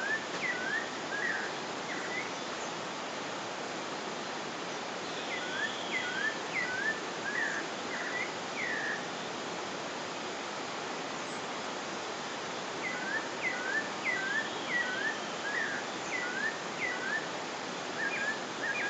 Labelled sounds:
White-necked Thrush (Turdus albicollis)
- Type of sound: song